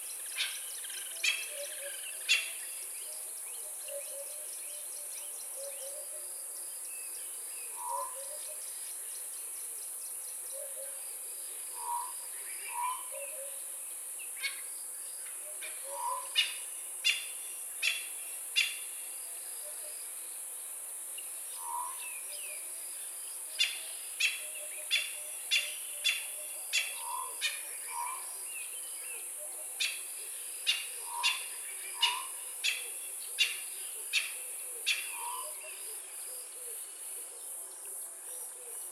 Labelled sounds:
Natal Spurfowl (Pternistis natalensis)
- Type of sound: call